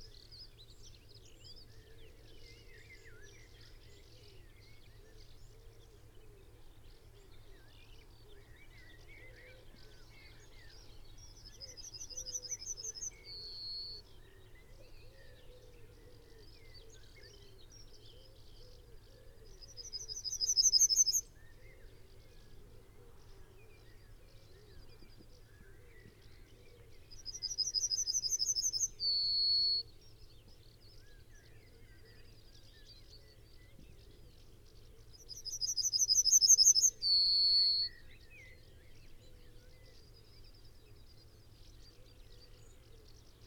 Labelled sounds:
Yellowhammer (Emberiza citrinella)
- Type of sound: song